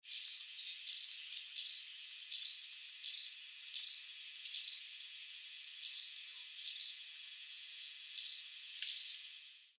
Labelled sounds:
Green-crowned Plovercrest (Stephanoxis lalandi)
- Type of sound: song
- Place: RP Mocona, Misiones, Argentina